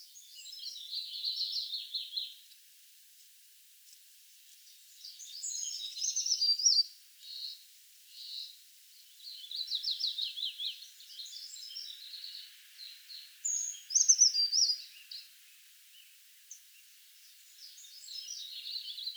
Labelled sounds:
Brown Creeper (Certhia americana)
- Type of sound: song